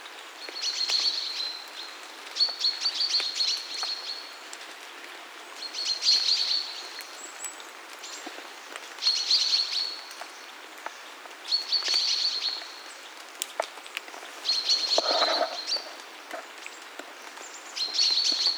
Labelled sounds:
Common Chaffinch (Fringilla coelebs)
- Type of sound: alarm call